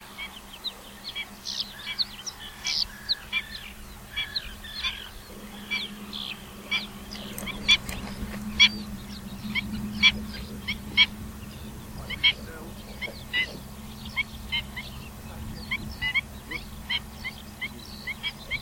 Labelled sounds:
Black-winged Stilt (Himantopus himantopus)
- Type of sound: flight call
- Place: Koko Nur, QingHai Lake, Qinghai province, China
- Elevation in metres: 3200
- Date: 2014-07-02 07:00